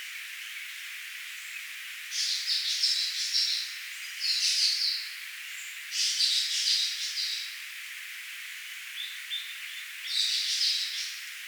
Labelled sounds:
Common Square-tailed Drongo (Dicrurus ludwigii)
- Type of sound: call